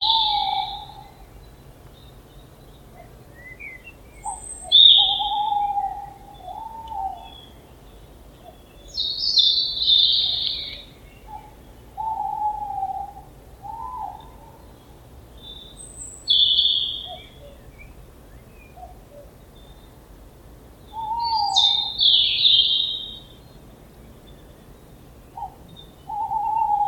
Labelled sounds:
Tawny Owl (Strix aluco)
- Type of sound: call
- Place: Great Britain (near Westleton), Suffolk, England, United Kingdom
- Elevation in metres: 20
- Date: 2021-05-07 20:45
- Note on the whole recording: Woodland habitat with reeds in distance. A distant bittern could also be heard booming but microphone has not picked up. Recorded as video with RØDE VideoMic Pro+ on a Sony Alpha, and then extracted the sound from the video